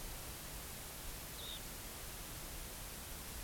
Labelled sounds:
Dunlin (Calidris alpina)
- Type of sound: call, flight call, nocturnal flight call
- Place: Arrondissement de Saumur (near Parnay), Maine-et-Loire, Pays de la Loire, France
- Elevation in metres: 30
- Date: 2023-10-04 04:18
- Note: ID ?